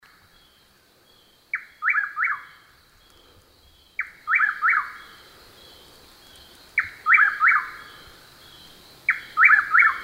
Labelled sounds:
Chuck-will's-widow (Antrostomus carolinensis)
- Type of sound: song
- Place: Chota Wildlife Refuge, Tennessee, United States
- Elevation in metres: 260
- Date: 2013-05-23 21:00